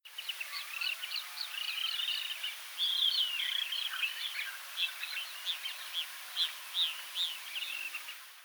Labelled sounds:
Horus Swift (Apus horus)
- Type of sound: call
- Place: Gamadji Sare, Podor, Senegal
- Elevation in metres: 10
- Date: 2018-01-06 08:30